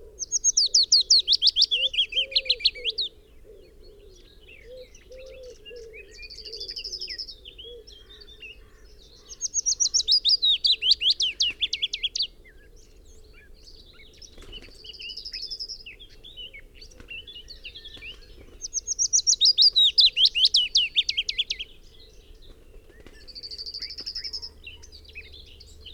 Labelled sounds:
Willow Warbler (Phylloscopus trochilus)
- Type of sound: song